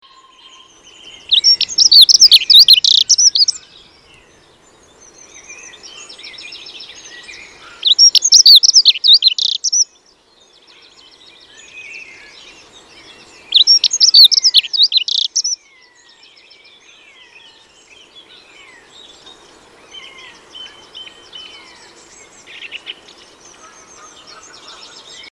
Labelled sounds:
Dunnock (Prunella modularis)
- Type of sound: song
- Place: Oldington, Kidderminster, Worcestershire, England, United Kingdom
- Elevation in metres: 40
- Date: 2021-04-02 07:00
- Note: Bird singing from canal toe path